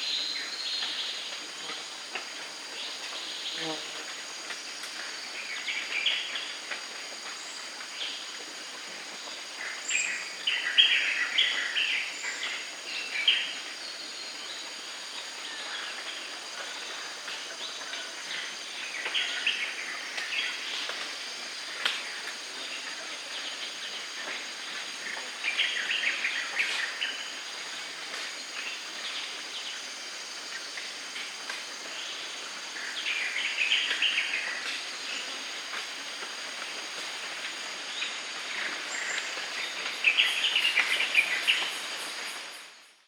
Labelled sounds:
Olive-winged Bulbul (Pycnonotus plumosus)
- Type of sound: song